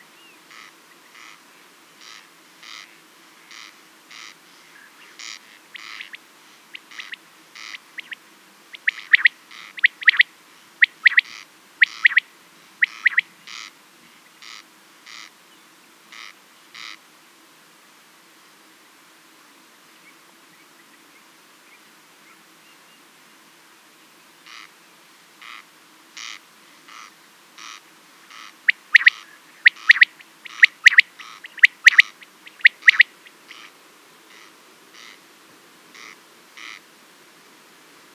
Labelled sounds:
Common Quail (Coturnix coturnix)
- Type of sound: song